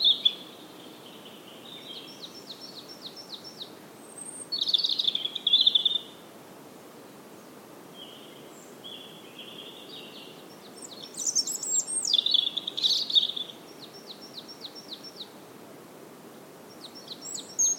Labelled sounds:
European Robin (Erithacus rubecula)
- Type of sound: song